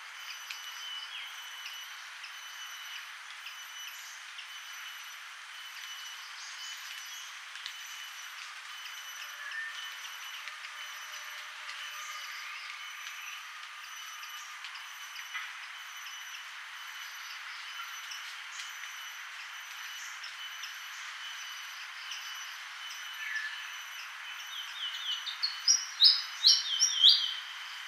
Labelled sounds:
Malaysian Pied Fantail (Rhipidura javanica)